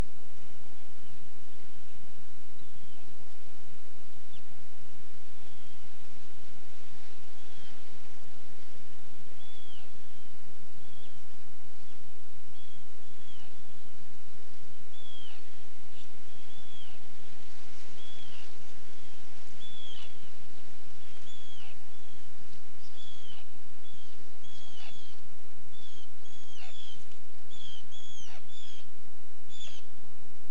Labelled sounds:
Arctic Tern (Sterna paradisaea)
- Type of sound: nocturnal flight call
- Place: Carne, Wexford, County Wexford, Ireland
- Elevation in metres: 0
- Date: 2022-07-20 02:00